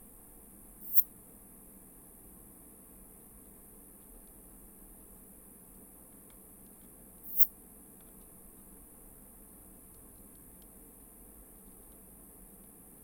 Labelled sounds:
Poecilimon affinis
- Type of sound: calling song